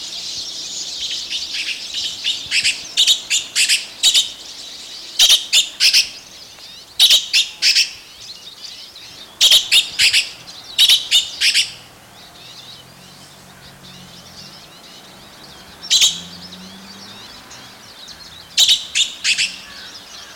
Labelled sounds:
Red-billed Blue Magpie (Urocissa erythroryncha)
- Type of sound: call
- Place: Godawari Botanical Garden, Nepal
- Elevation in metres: 1500
- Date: 1987-01-19 10:45
- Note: One perched high up in tree along stream, inside gardens